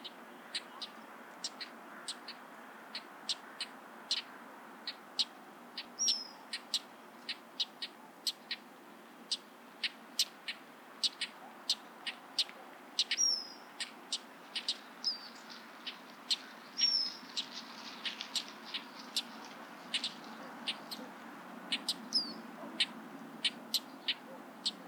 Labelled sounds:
Brewer's Blackbird (Euphagus cyanocephalus)
- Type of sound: call